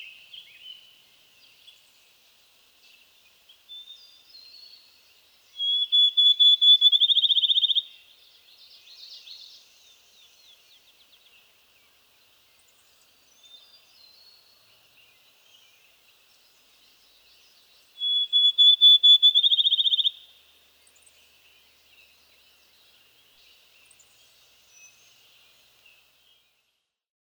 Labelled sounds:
Field Sparrow (Spizella pusilla)
- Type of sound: song